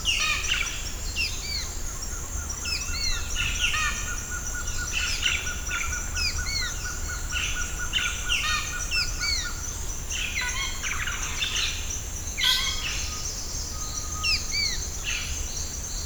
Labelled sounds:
White-flanked Antwren (Myrmotherula axillaris)
- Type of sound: song